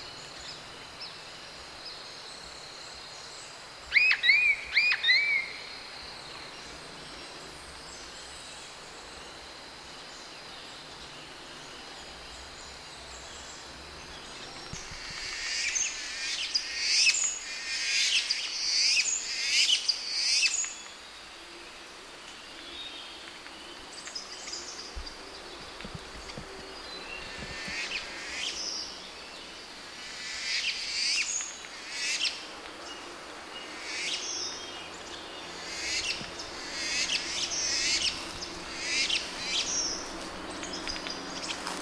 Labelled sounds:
Piping Crow (Corvus typicus)
- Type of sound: call